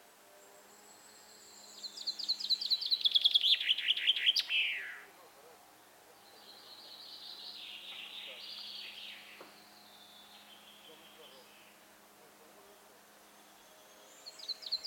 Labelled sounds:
Common Chaffinch (Fringilla coelebs)
- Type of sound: song